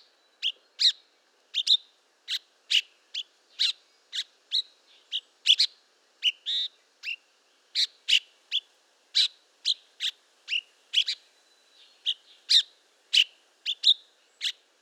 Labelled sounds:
Chestnut Bulbul (Hemixos castanonotus)
- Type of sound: song